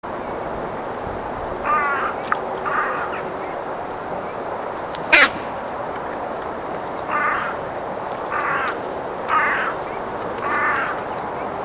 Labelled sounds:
Hooded Crow (Corvus cornix)
- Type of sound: call
- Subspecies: cornix
- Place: Cheboksary, gorod Cheboksary, Chuvashia Republic, Russian Federation
- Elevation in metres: 150
- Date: 2015-01-05 12:00